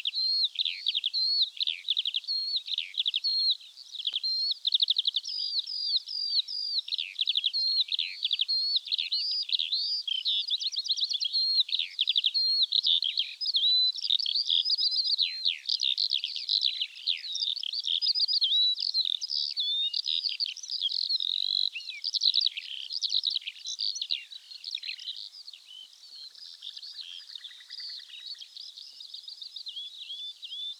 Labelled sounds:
Eurasian Skylark (Alauda arvensis)
- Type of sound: song